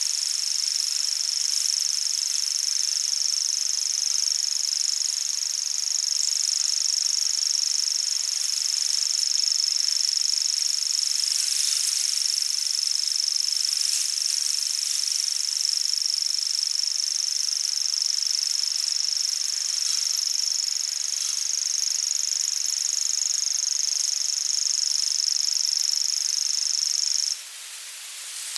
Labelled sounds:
Common Grasshopper Warbler (Locustella naevia)
- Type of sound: song